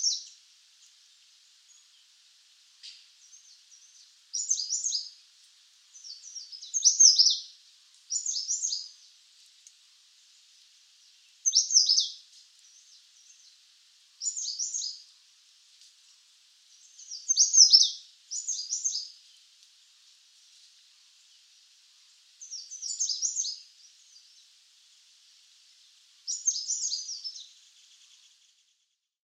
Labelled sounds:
Davison's Leaf Warbler (Phylloscopus intensior)
- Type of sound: song